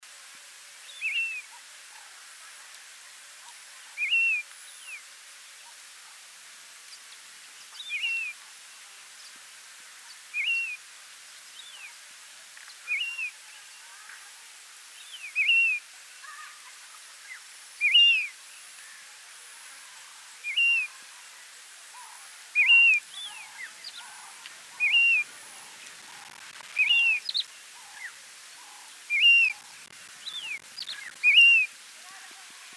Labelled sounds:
Yellow-throated Longclaw (Macronyx croceus)
- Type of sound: call
- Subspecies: tertius
- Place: northern Arabuko-Sokoke grass area, Malindi, Kilifi County (approx loc), Kenya
- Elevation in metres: 80
- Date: 2018-12-03 10:46